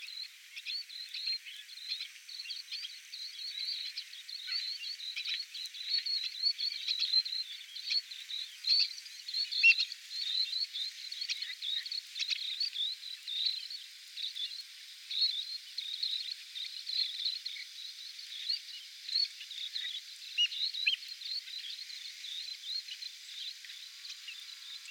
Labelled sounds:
Least Sandpiper (Calidris minutilla)
- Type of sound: call
- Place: Willcox, Cochise County, Arizona, United States
- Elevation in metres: 1300
- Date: 2019-08-16 06:54